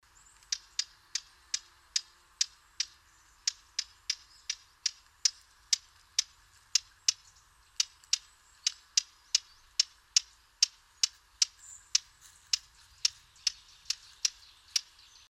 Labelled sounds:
Eurasian Blackcap (Sylvia atricapilla)
- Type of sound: call
- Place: Meadow Nannhofen, Oberbayern, Bayern, Germany
- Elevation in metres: 550
- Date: 2017-08-31 09:30